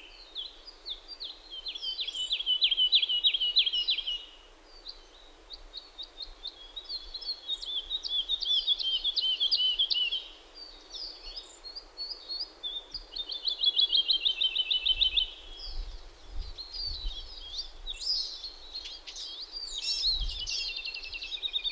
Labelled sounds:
Woodlark (Lullula arborea)
- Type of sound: song